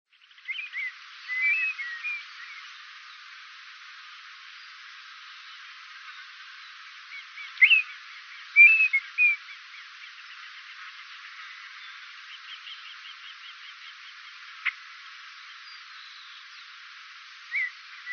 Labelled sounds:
Red-winged Tinamou (Rhynchotus rufescens)
- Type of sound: song
- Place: Gualeguaychu, Entre Rios, Argentina
- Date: 2003-12-07